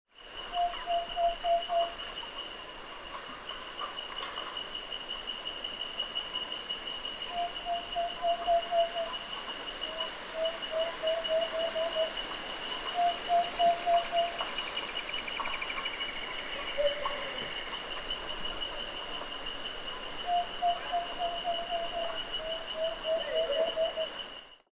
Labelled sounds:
Yellow-spotted Barbet (Buccanodon duchaillui)
- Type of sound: song
- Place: Kakum National Park, Ghana
- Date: 2022-03-22 17:00